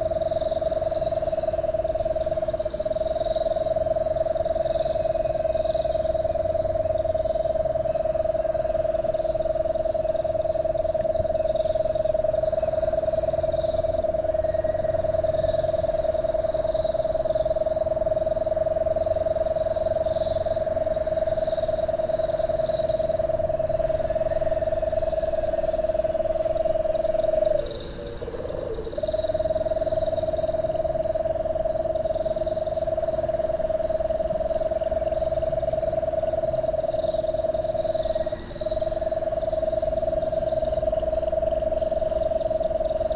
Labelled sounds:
Lesser Nighthawk (Chordeiles acutipennis)
- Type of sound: song